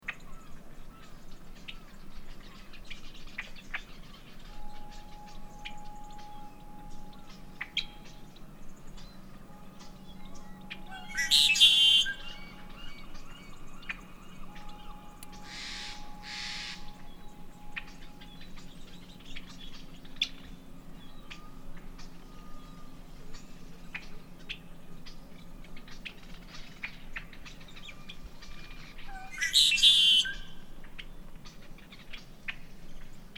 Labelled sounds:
Red-winged Blackbird (Agelaius phoeniceus)
- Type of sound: call, song
- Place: Rocky Point Bird Observatory, Metchosin, Vancouver Island, BC, Canada
- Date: 2012-09-24 07:40